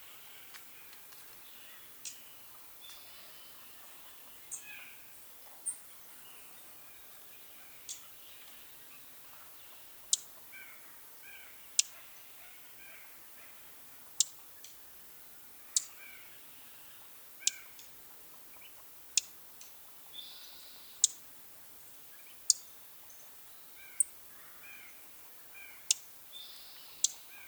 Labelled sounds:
Dark-eyed Junco (Junco hyemalis)
- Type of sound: call